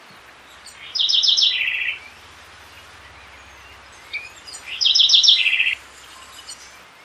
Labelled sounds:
House Wren (Troglodytes aedon)
- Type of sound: song
- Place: Reserva Biológica de Pedra Talhada, Quebrangulo, Alagoas, Brazil
- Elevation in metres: 600
- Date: 2022-01-10 12:40